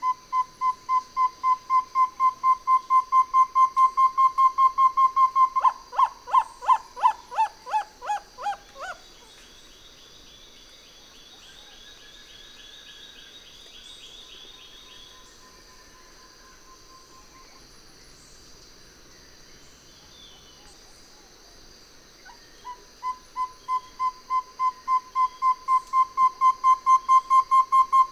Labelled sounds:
Short-tailed Antthrush (Chamaeza campanisona)
- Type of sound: song